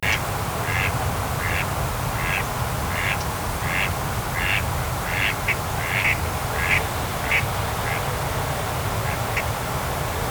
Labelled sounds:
Mallard (Anas platyrhynchos)
- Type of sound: call
- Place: Vila Nova de Cacela, Vila Real de Santo António, Faro, Portugal
- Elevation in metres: 0
- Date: 2019-01-05 16:51